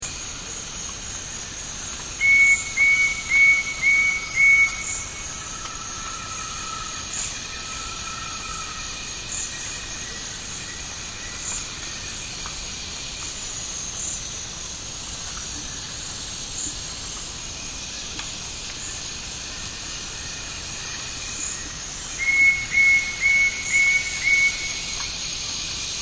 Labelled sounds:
Ringed Woodpecker (Celeus torquatus)
- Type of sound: song
- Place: Sachavacayoc Lodge, Tambopata, Peru
- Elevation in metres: 270
- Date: 2003-09-26 6:00